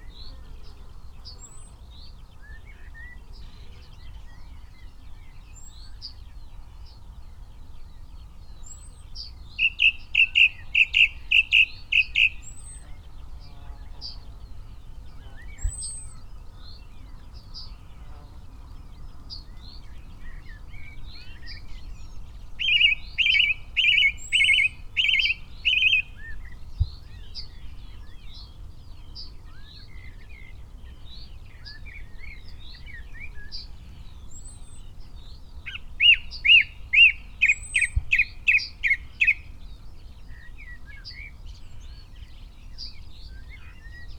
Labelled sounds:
Song Thrush (Turdus philomelos)
- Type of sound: song